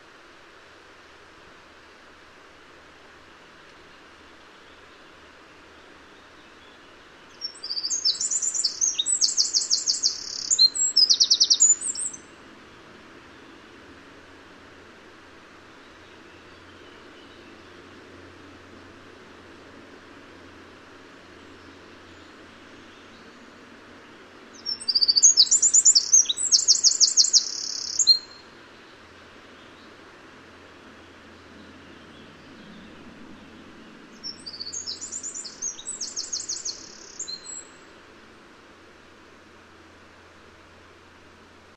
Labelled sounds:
Eurasian Wren (Troglodytes troglodytes)
- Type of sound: song